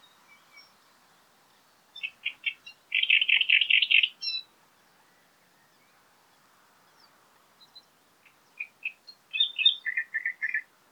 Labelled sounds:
Great Reed Warbler (Acrocephalus arundinaceus)
- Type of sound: song